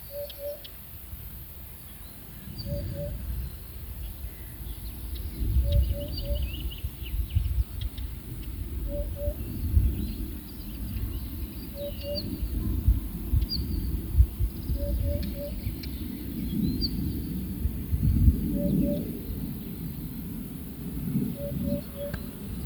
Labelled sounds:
Eurasian Hoopoe (Upupa epops)
- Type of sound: song
- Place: Bottna, Söderköping Municipality, Östergötlands län, Sweden
- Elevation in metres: 10
- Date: 2019-06-19 07:45